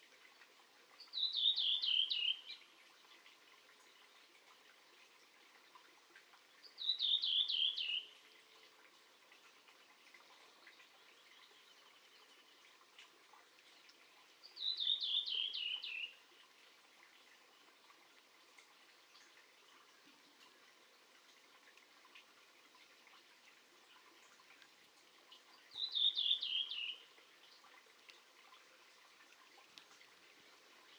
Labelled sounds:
Redwing (Turdus iliacus)
- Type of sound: song